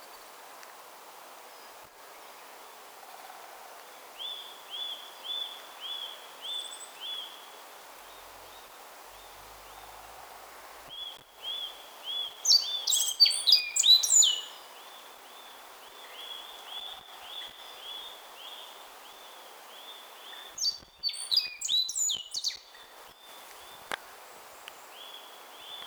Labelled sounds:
Black-faced Bunting (Emberiza spodocephala)
- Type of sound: song